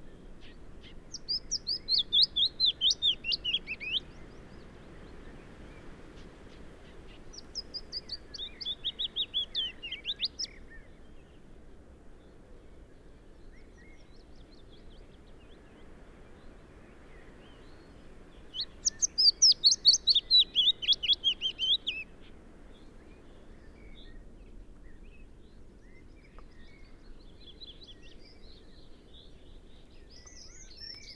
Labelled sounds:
Willow Warbler (Phylloscopus trochilus)